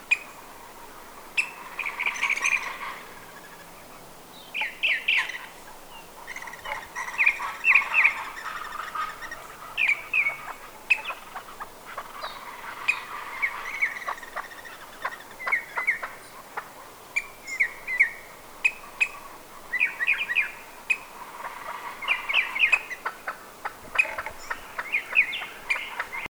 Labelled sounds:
Ash-throated Flycatcher (Myiarchus cinerascens)